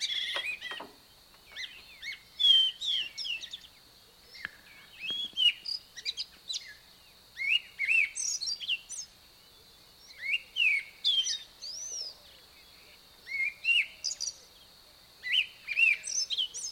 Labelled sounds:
Great Thrush (Turdus fuscater)
- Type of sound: song